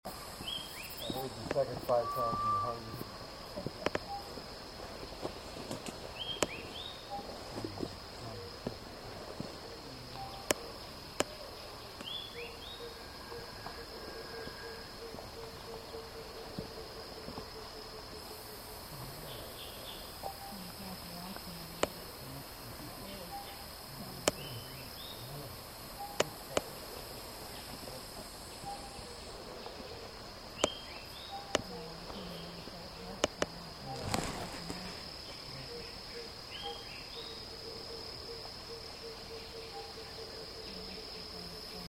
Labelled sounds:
Ansorge's Greenbul (Eurillas ansorgei)
- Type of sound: call
- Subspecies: ansorgei
- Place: The Neck, Uganda
- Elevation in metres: 2300
- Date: 2014-06-06 09:30
- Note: Distinctive trisyllabic call